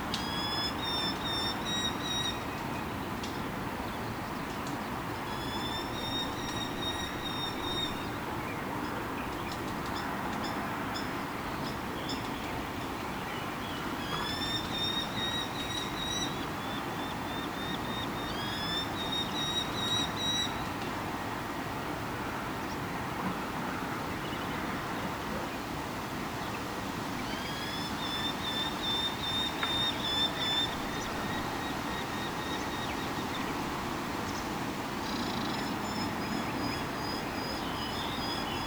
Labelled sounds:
Eurasian Hobby (Falco subbuteo)